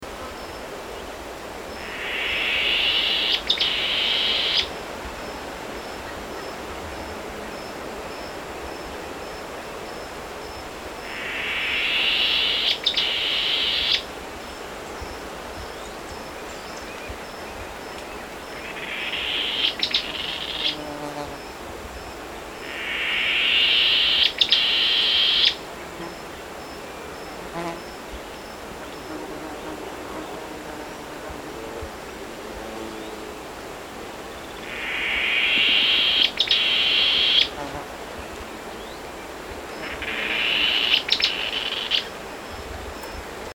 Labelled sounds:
Yapacana Antbird (Aprositornis disjuncta)
- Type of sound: call
- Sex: male
- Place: Caracaraí, Roraima, Brazil
- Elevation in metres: 50
- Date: 2018-11-08 06:00